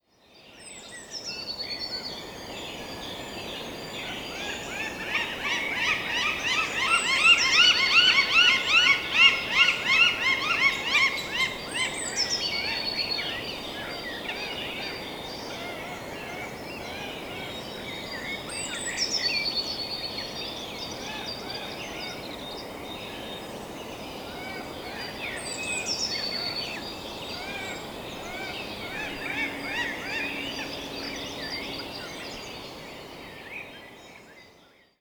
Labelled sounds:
Northern Goshawk (Accipiter gentilis)
- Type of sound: call
- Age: adult
- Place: Uutela, Helsinki, Uusimaa, Finland
- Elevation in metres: 10
- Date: 2020-04-14 06:00